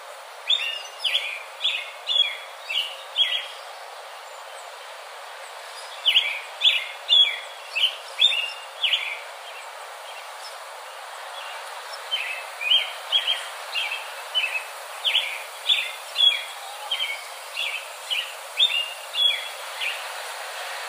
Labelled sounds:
American Robin (Turdus migratorius)
- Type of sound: song
- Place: Dover, Kent County, Delaware, United States
- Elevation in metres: 10
- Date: 2016-06-10 18:30
- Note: Bird singing in a tree. Filtered and amplified